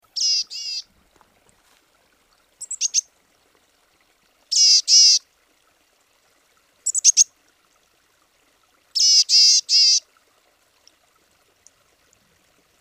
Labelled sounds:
Boreal Chickadee (Poecile hudsonicus)
- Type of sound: call
- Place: Chase Brook Bridge, North Maine Woods, Aroostook Co., Maine, United States
- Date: 2010-05-11 13:00